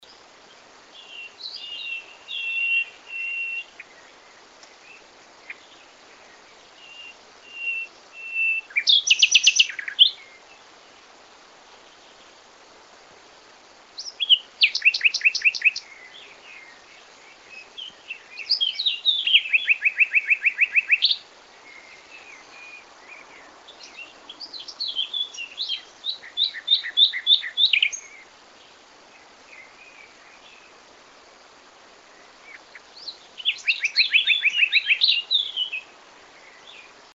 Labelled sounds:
Common Nightingale (Luscinia megarhynchos)
- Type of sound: song
- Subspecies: megarhynchos
- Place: Domaine du Rey, Lignairolles, France
- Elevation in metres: 225
- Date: 2008-05-15